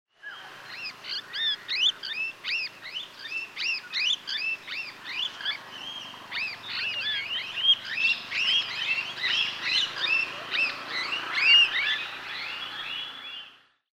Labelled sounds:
Slaty-headed Parakeet (Psittacula himalayana)
- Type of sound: Call
- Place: Sattal, Nainital, Uttarakhand, India
- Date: 2019-04-14 08:30